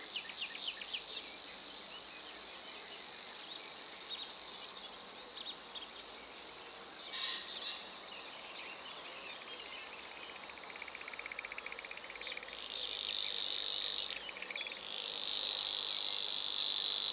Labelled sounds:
Savi's Warbler (Locustella luscinioides)